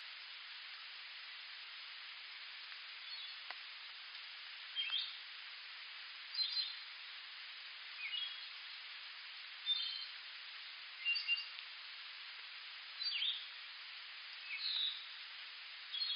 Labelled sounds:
Andean Solitaire (Myadestes ralloides)